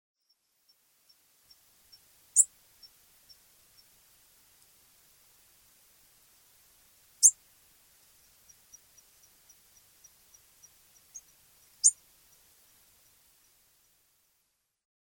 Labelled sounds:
Diademed Tanager (Stephanophorus diadematus)
- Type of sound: Call
- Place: Estancia El Potrero (limite Norte), Gualeguaychu_Entre Rios, Argentina